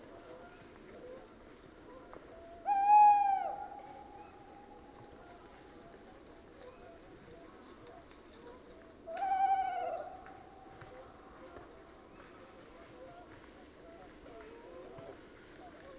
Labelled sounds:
Tawny Owl (Strix aluco)
- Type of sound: song